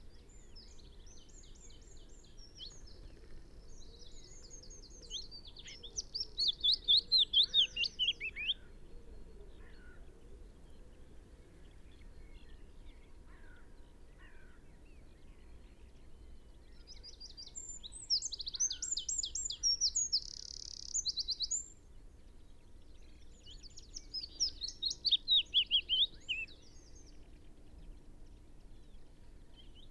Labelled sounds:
Willow Warbler (Phylloscopus trochilus)
- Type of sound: song
- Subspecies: trochilus
- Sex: male
- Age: adult
- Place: Ryedale District (near Helperthorpe), North Yorkshire, England, United Kingdom
- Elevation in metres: 80
- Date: 2020-04-18 06:08